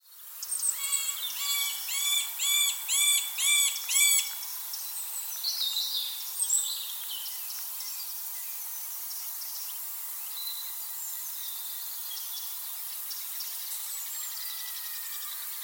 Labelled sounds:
Middle Spotted Woodpecker (Dendrocoptes medius)
- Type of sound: call, flight call, song
- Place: Königstuhl Heidelberg, Germany
- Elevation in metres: 550
- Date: 2021-04-01 09:05